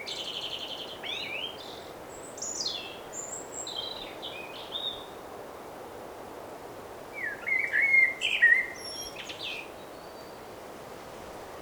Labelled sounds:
Common Blackbird (Turdus merula)
- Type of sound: song